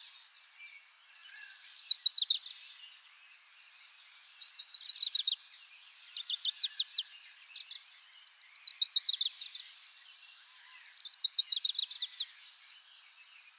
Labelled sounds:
Lucy's Warbler (Leiothlypis luciae)